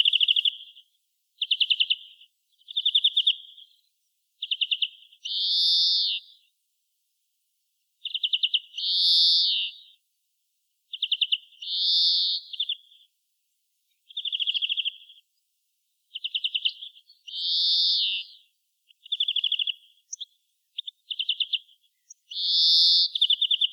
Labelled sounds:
European Greenfinch (Chloris chloris)
- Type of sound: song